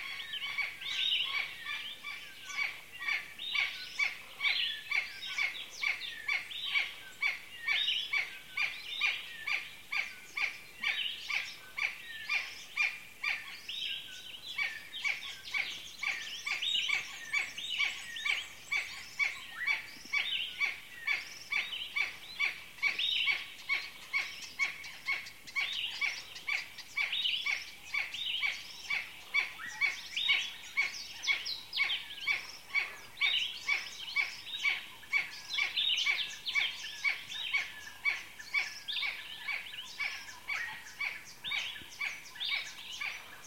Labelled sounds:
Giant Kingfisher (Megaceryle maxima)
- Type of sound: call